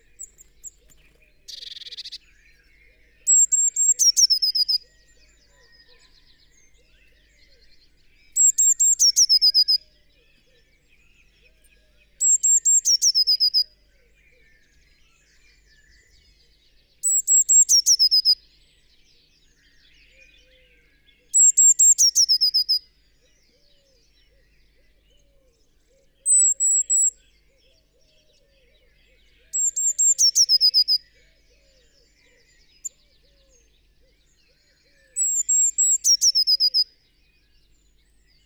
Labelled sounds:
Eurasian Blue Tit (Cyanistes caeruleus)